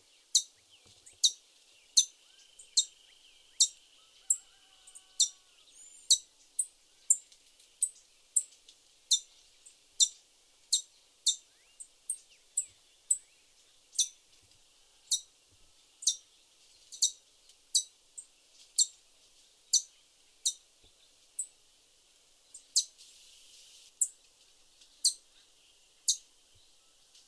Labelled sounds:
Prevost's Ground Sparrow (Melozone biarcuata)
- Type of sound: call